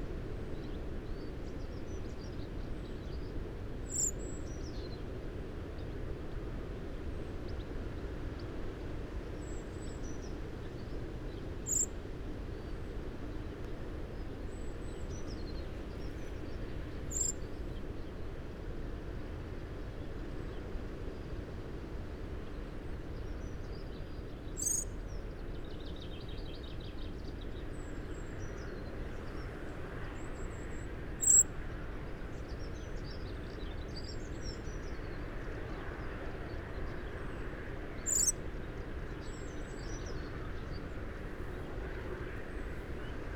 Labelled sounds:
Common Blackbird (Turdus merula)
- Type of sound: call